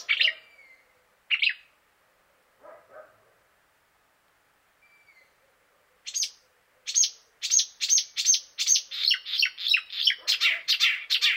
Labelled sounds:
Marsh Warbler (Acrocephalus palustris)
- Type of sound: song